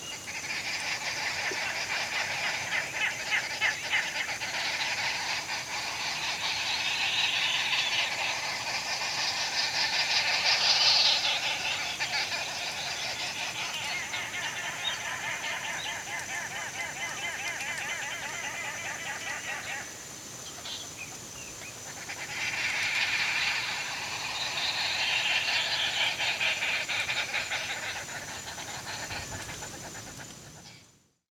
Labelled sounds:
Arrow-marked Babbler (Turdoides jardineii)
- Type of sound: call